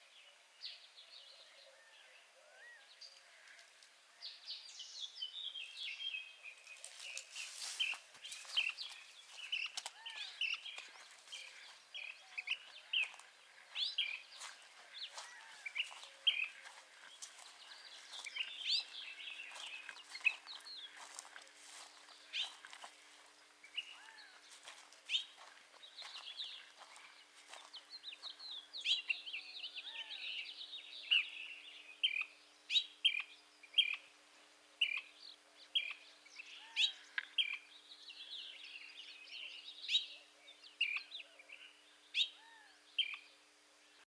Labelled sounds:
Ash-throated Flycatcher (Myiarchus cinerascens)
- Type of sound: call